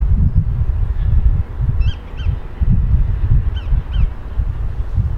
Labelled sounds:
Bar-tailed Godwit (Limosa lapponica)
- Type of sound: call
- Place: Plaiaundi, Irun, Gipuzkoa, Euskadi, Spain
- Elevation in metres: 0
- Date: 2015-10-23 20:03